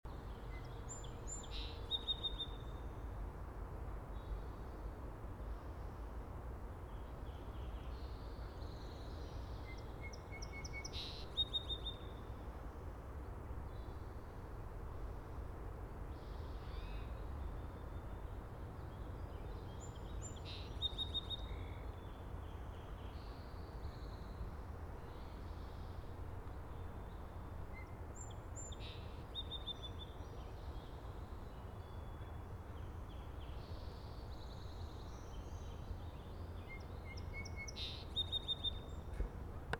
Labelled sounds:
Song Sparrow (Melospiza melodia)
- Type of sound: song
- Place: Eastbound Dollarton Hwy @ 2600 Block (near North Vancouver), Greater Vancouver, British Columbia, Canada
- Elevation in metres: 0
- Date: 2020-06-18 16:00